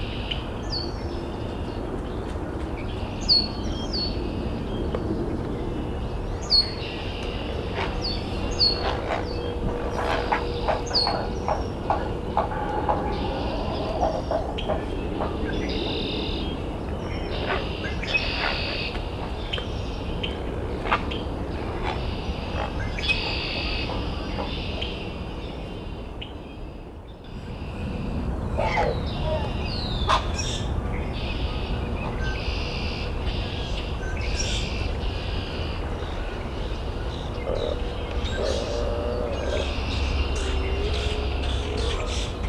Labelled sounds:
Great Blue Heron (Ardea herodias)
- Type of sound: call